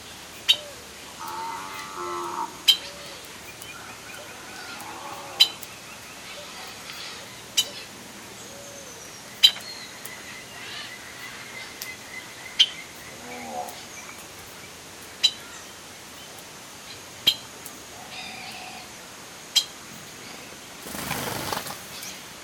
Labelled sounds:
White-lined Tanager (Tachyphonus rufus)
- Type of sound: call
- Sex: male
- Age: adult
- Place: Santa Rita do Novo Destino, Goiás, Chácara Jayrson, Brazil
- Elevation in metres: 500
- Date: 2022-04-29 6:37